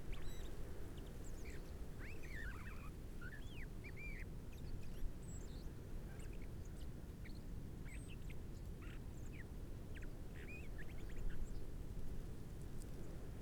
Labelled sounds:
Common Blackbird (Turdus merula)